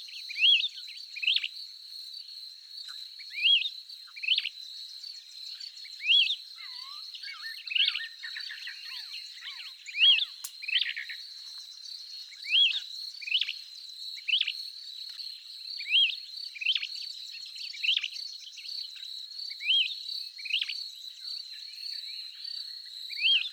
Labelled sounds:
Pileated Flycatcher (Xenotriccus mexicanus)